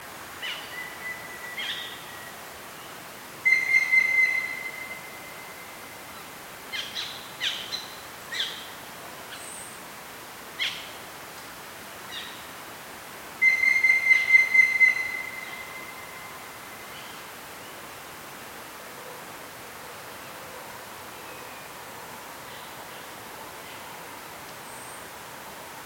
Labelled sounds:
Grey-headed Woodpecker (Picus canus)
- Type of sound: call, song
- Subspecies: sanguiniceps
- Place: Pangot, Nainital, Uttarakhand, India
- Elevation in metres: 1900
- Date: 2011-02-18 12:00